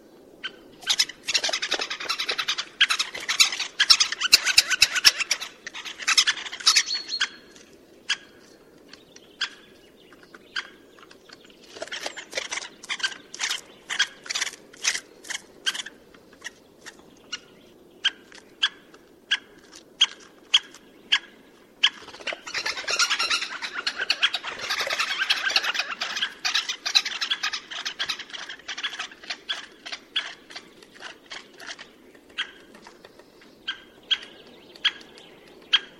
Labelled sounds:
White-backed Woodpecker (Dendrocopos leucotos)
- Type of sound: Call